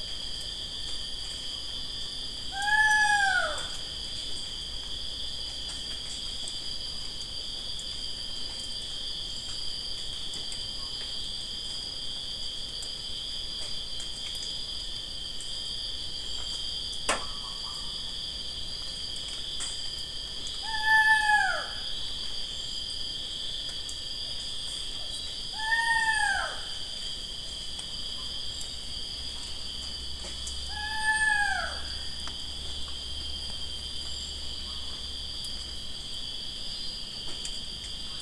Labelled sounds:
Mottled Owl (Strix virgata)